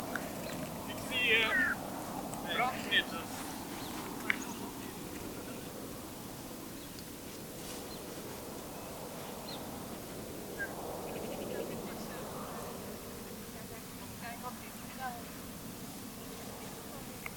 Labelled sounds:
House Sparrow (Passer domesticus)
- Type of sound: call, flight call
- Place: Noordwijk, Noordwijk, South Holland, Netherlands
- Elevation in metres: 10
- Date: 2023-09-03 10:14